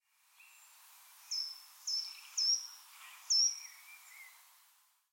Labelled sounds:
Short-toed Treecreeper (Certhia brachydactyla)
- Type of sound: call
- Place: Rheden, Rheden, Gelderland, Netherlands
- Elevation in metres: 90
- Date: 2013-04-21 09:30